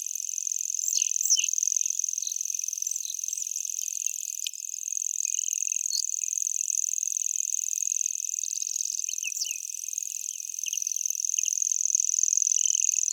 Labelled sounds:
Common Grasshopper Warbler (Locustella naevia)
- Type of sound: song